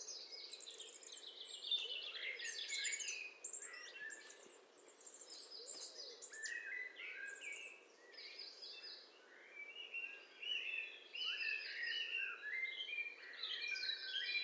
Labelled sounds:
Goldcrest (Regulus regulus)
- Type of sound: song